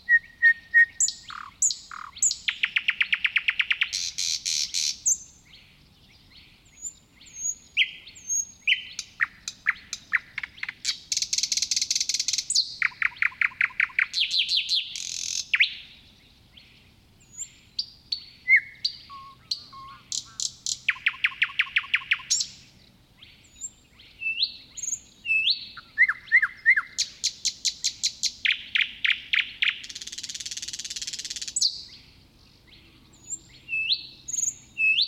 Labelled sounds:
Thrush Nightingale (Luscinia luscinia)
- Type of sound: song